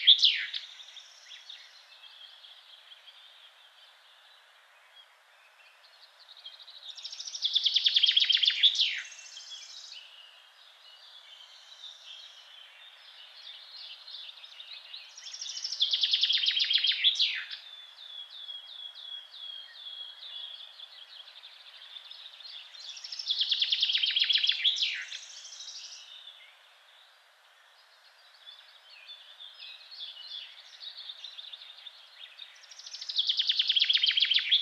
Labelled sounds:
Common Chaffinch (Fringilla coelebs)
- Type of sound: song